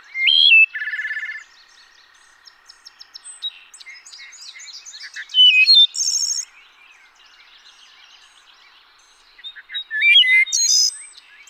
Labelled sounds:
Wood Thrush (Hylocichla mustelina)
- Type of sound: song